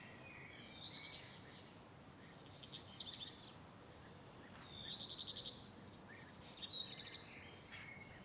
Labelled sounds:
Black Redstart (Phoenicurus ochruros)
- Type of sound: flight call, song
- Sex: male
- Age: adult
- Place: Bratislava, Bratislava IV, Bratislavský kraj, Slovakia
- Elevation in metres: 180
- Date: 2023-06-03 11:00
- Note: the village, clear sky, light breeze, +19 degrees Celsius, high-passed